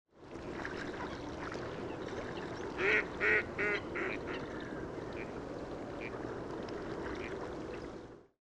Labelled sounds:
Gadwall (Mareca strepera)
- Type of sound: call
- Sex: female
- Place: Réserve Naturelle Du Haut Geer (near Geer), Liège, Wallonie, Belgium
- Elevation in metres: 130
- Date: 2021-01-22 15:00